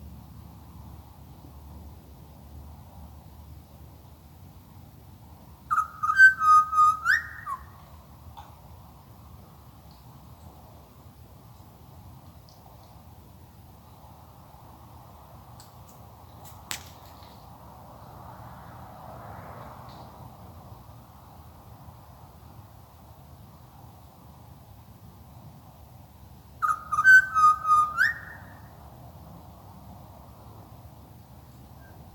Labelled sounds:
Pied Butcherbird (Cracticus nigrogularis)
- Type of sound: dawn song